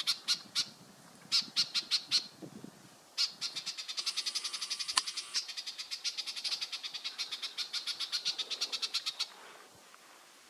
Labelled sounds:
Yemen Warbler (Curruca buryi)
- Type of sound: alarm call